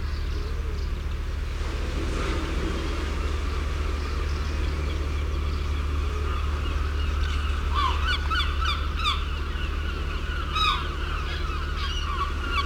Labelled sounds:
Common House Martin (Delichon urbicum)